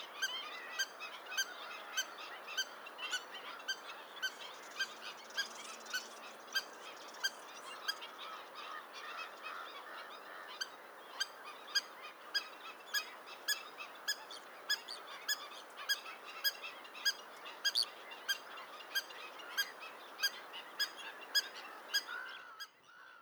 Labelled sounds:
Spur-winged Lapwing (Vanellus spinosus)
- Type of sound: alarm call